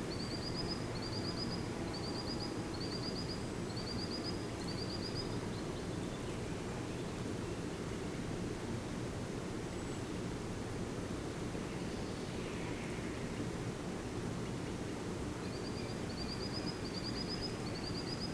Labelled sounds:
Common Sandpiper (Actitis hypoleucos)
- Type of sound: call